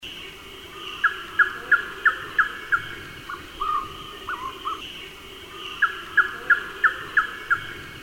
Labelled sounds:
Jungle Nightjar (Caprimulgus indicus)
- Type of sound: call
- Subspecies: indicus
- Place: vansda national park, India
- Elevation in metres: 220
- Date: 2013-04-16 15:30